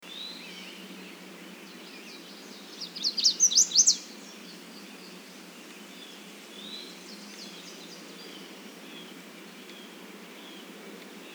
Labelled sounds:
Chestnut-sided Warbler (Setophaga pensylvanica)
- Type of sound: song
- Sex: male
- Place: Elsen's Hill, DuPage County, Illinois, United States
- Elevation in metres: 240
- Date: 2017-05-17 07:06
- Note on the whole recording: About 45 seconds of wind noise removed between the second and third songs. After the second gust of wind at around 2:00, the bird starts singing very quietly to itself before picking up volume again at 3:42